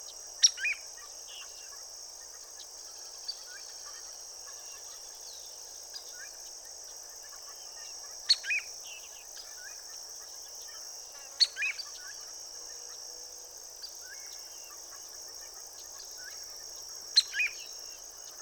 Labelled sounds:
Groove-billed Ani (Crotophaga sulcirostris)
- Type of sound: call
- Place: Minatitlán, Minatitlán, Veracruz, Mexico
- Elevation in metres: 10
- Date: 2021-01-20 09:30